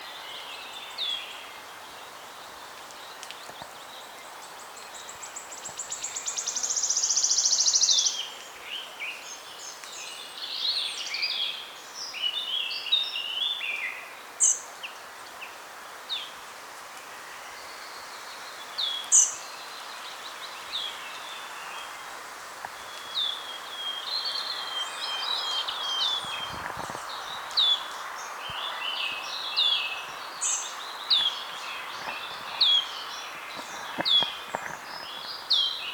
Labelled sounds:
Wood Warbler (Phylloscopus sibilatrix)
- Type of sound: call, song
- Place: Falsterbo, Folkparken (behind church and east of), Sweden
- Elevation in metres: 8
- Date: 2010-05-26 15:21